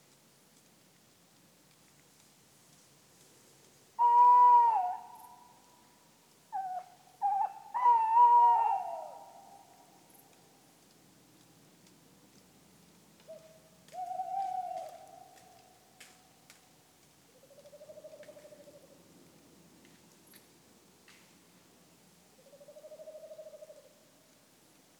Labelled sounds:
Tawny Owl (Strix aluco)
- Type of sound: song